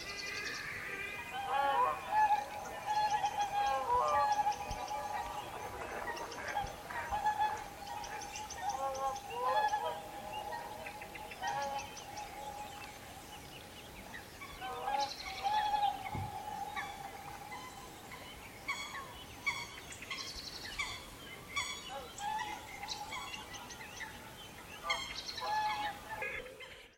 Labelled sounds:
Whooper Swan (Cygnus cygnus)